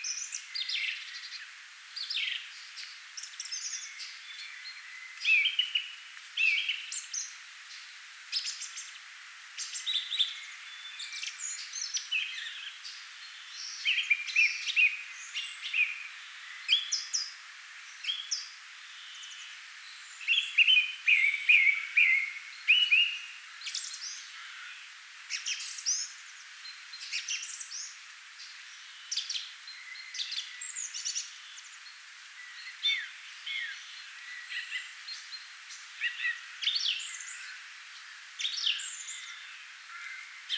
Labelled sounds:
Song Thrush (Turdus philomelos)
- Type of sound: song